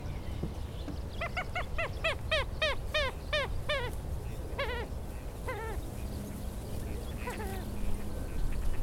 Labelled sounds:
Common Gallinule (Gallinula galeata)
- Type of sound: song
- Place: Lyndhurst, Bergen County, New Jersey, United States
- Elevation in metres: 0
- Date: 2022-04-15 08:30